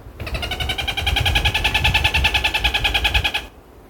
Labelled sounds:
Chilean Hawk (Accipiter chilensis)
- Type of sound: alarm call, call
- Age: adult
- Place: Curacaví, Melipilla, Región Metropolitana, Chile
- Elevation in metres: 400
- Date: 2019-12-20 20:00